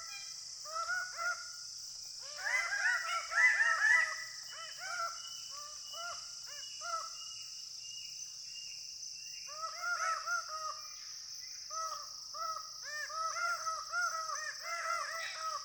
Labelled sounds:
Red Bird-of-paradise (Paradisaea rubra)
- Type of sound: song